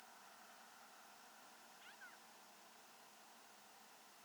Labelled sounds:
Mediterranean Gull (Ichthyaetus melanocephalus)
- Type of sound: nocturnal flight call
- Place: Panazol, Haute-Vienne, Nouvelle-Aquitaine, France
- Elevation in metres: 300
- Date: 2021-04-22 22:58